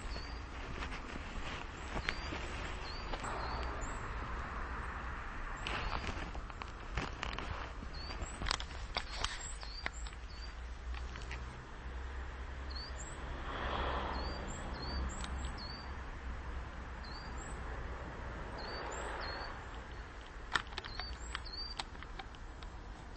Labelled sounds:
Coal Tit (Periparus ater)
- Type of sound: call